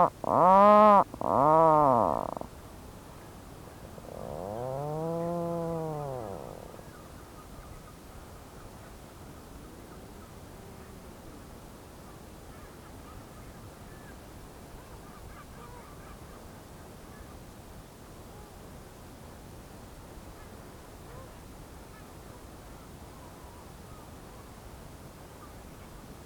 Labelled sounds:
Atlantic Puffin (Fratercula arctica)
- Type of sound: call